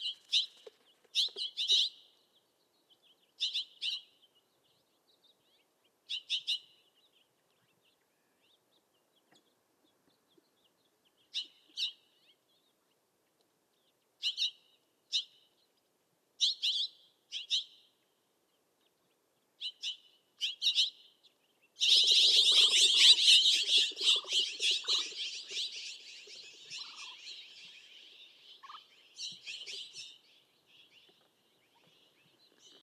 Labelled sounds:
Mexican Jay (Aphelocoma wollweberi)
- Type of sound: call